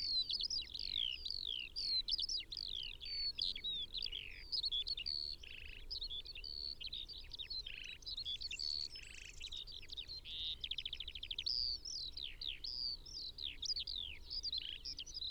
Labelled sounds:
Eurasian Skylark (Alauda arvensis)
- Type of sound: song